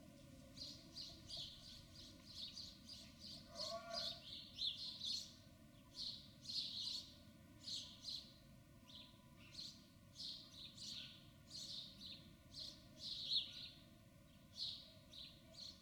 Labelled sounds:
House Sparrow (Passer domesticus)